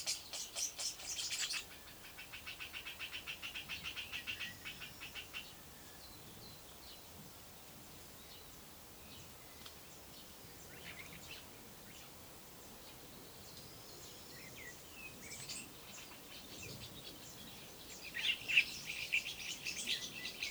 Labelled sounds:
Rosy Starling (Pastor roseus)